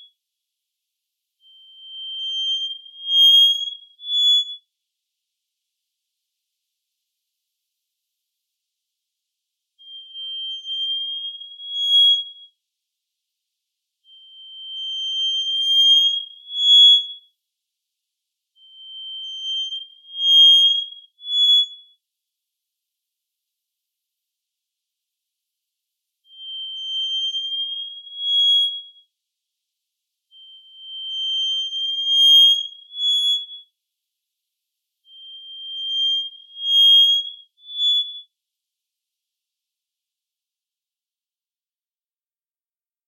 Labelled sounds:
Black-and-gold Cotinga (Lipaugus ater)
- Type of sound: song